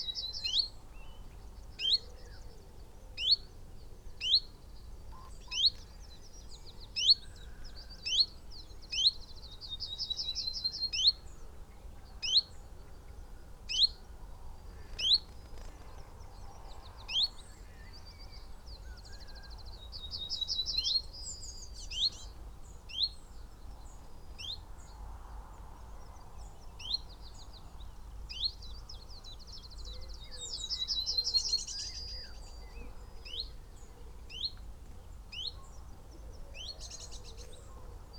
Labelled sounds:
Common Chiffchaff (Phylloscopus collybita)